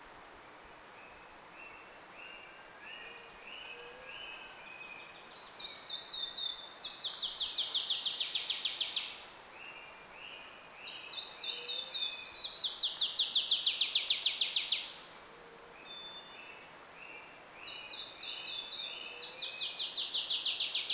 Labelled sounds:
Buff-rumped Warbler (Myiothlypis fulvicauda)
- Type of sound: song
- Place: Reserva Natural Cañon del Río Claro “ El Refugio”, Antioquia, Colombia
- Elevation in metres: 350
- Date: 2012-09-09 07:10